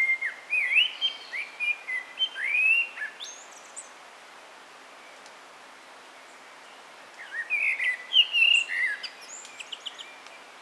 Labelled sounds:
Common Blackbird (Turdus merula)
- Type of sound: song